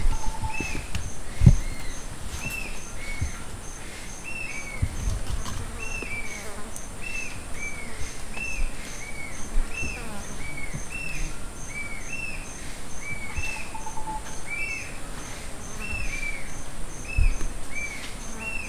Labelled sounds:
Bronzy Jacamar (Galbula leucogastra)
- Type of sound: song
- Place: Piedritas, Pando, BO, Bolivia
- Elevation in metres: 150
- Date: 2005-01-11 11:35
- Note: Habitat: Palm + Heliconia-dominated medium-stature forest. Weather: Hot, humid. Perch height: 15m. Distance to observer: 15m. Id-ed by: Voice. Sex of main vocalizer: ?. Number vocalizing: 2?